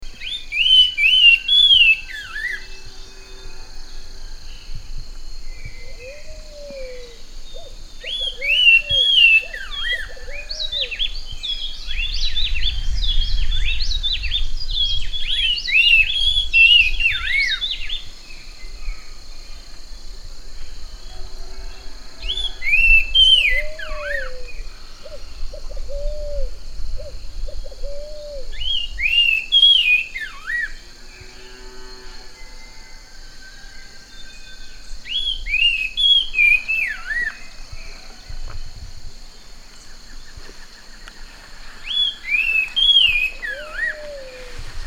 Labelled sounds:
Nava's Wren (Hylorchilus navai)
- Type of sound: song
- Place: Reserva de la Biosfera Selva el Ocote, Chiapas, Mexico
- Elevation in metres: 950
- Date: 2015-03-22 06:47
- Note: Probably the same bird as XC260291